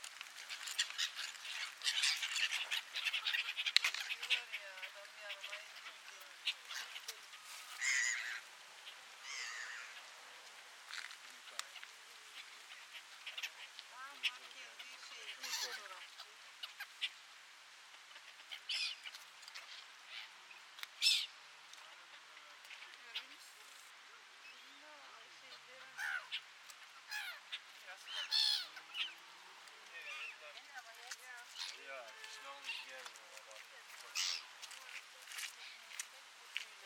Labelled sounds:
Black-headed Gull (Chroicocephalus ridibundus)
- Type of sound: call
- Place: Hamburg, Hamburg, Germany
- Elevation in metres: 20
- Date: 2016-09-17 19:30
- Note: Three different call types from a small flock at an urban park pond. Recording filtered, and some interfering noises spliced out